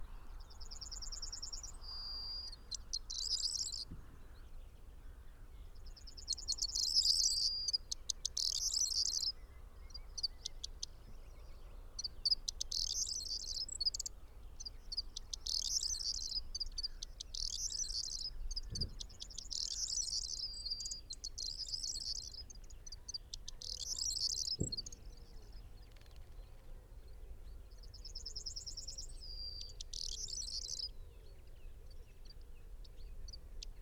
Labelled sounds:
Corn Bunting (Emberiza calandra)
- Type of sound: song
- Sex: male
- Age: adult
- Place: Ryedale District, North Yorkshire, England, United Kingdom
- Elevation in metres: 90
- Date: 0202-03-16 07:27
- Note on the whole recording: Corn bunting song ... parabolic with dpa 4060s to MixPre 3 ... not filtered ... background noise